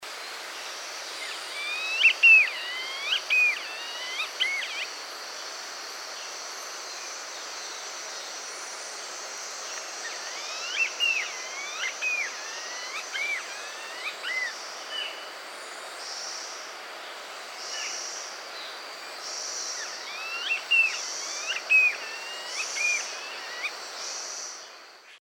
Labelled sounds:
White-throated Woodcreeper (Xiphocolaptes albicollis)
- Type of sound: song
- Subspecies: albicollis
- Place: Itatiaia National Park. Rio Maromba trail, Brazil
- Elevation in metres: 1100
- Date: 2008-11-15 05:47
- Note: The bird sang very quietly for several minutes non-stop as it hitched up several different trees